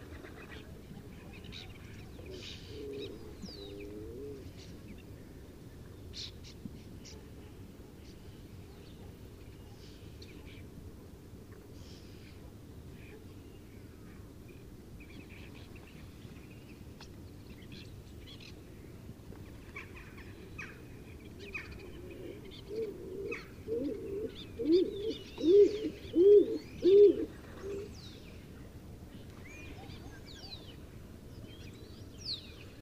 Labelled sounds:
Stock Dove (Columba oenas)
- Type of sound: song